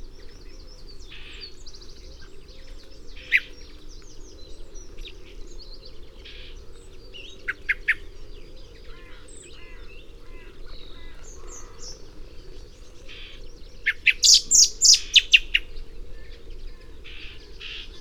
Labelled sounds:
Common Blackbird (Turdus merula)
- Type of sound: call